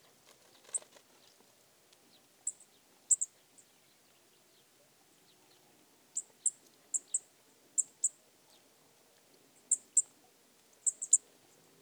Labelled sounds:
Black-faced Bunting (Emberiza spodocephala)
- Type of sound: call
- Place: Khurkh Bird Ringing Station, Binder, Khentii, Mongolia
- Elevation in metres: 1100
- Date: 2018-09-18 08:00